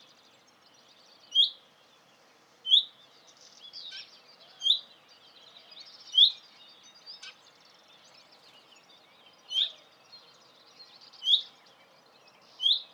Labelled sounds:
Common Chaffinch (Fringilla coelebs)
- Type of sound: call